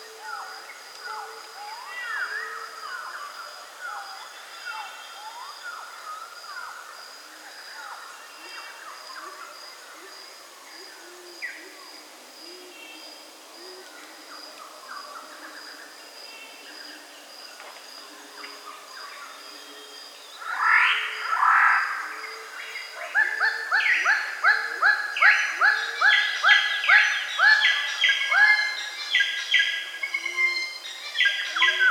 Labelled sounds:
Growling Riflebird (Ptiloris intercedens)
- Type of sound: song